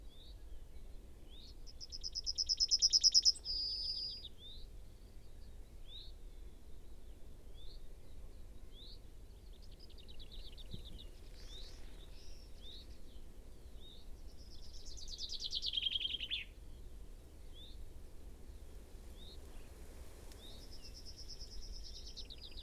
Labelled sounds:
Yellowhammer (Emberiza citrinella)
- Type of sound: song
- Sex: male
- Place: Ryedale District (near West Heslerton), North Yorkshire, England, United Kingdom
- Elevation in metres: 170
- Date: 2015-06-03 06:16